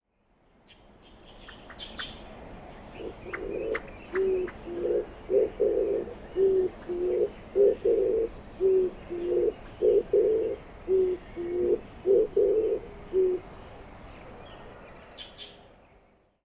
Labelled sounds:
Oriental Turtle Dove (Streptopelia orientalis)
- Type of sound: song
- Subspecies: orientalis
- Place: Sheshan National Forest Park, Shanghai, China
- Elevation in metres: 30
- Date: 2024-02-09 06:32